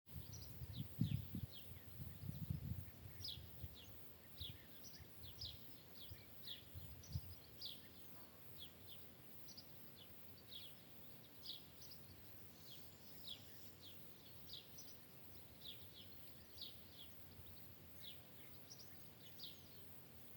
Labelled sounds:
Italian Sparrow (Passer italiae)
- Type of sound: song
- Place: Caccuri, Province of Crotone, Calabria, Italy
- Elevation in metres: 120
- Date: 2023-06-21 16:49